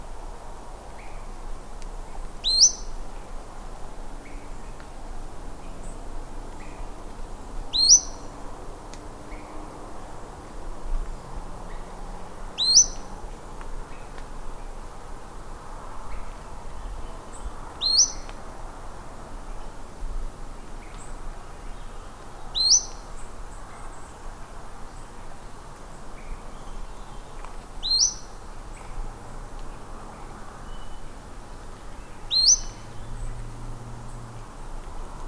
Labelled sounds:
Cordilleran Flycatcher (Empidonax occidentalis)
- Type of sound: Male Position Note, call
- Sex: male
- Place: Blairmore, Alberta, Canada
- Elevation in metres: 1300
- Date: 2016-07-06 07:00
- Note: Western Flycatcher (not Pacific-slope, nor Cordilleran, but intermediate between the two). Confirmed by Dr. Arch McCallum August 2016. See also XC358840. Background noise: Traffic in mountain valley